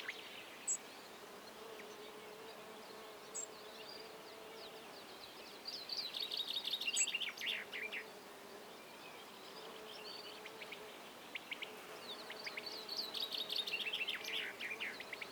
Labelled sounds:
Common Quail (Coturnix coturnix)
- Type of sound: song